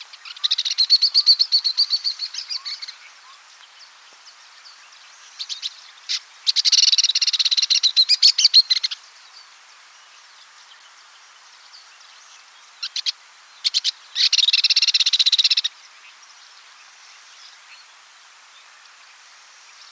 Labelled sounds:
Crag Chilia (Ochetorhynchus melanurus)
- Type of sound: song